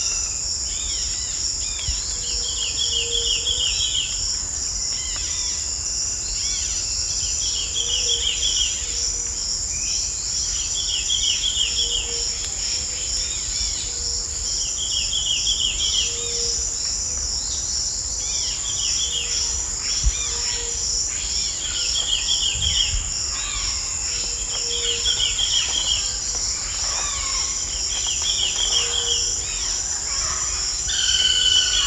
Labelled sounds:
Lemon-chested Greenlet (Hylophilus thoracicus)
- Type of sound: song